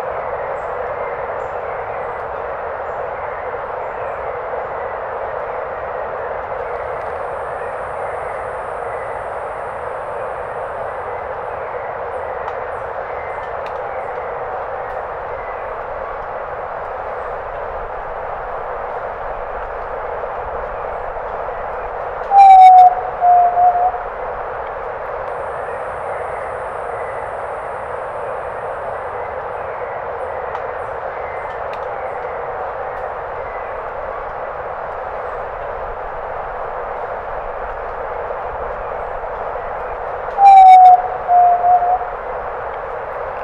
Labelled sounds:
Yellow-legged Tinamou (Crypturellus noctivagus)
- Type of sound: song